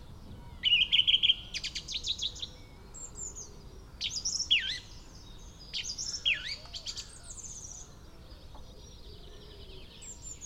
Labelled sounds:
Song Thrush (Turdus philomelos)
- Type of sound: song